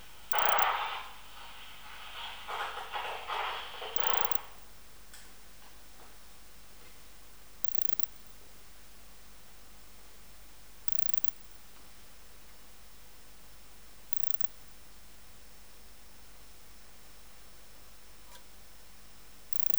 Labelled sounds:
Arnobia ocellata
- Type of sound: calling song